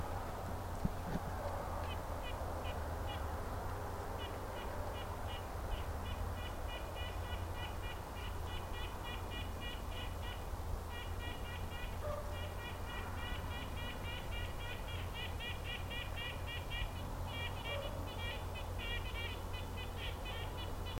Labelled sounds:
Red-breasted Nuthatch (Sitta canadensis)
- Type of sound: call
- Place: Kirk Hill Natural Area, Gallatin County, Montana, United States
- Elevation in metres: 1700
- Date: 2015-10-18 10:15